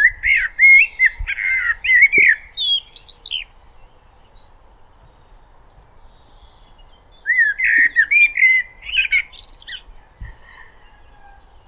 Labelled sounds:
Common Blackbird (Turdus merula)
- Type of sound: song